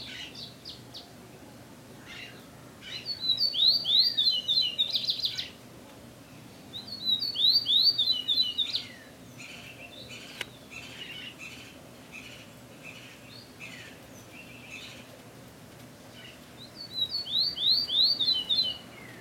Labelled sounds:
Morelet's Seedeater (Sporophila morelleti)
- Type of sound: song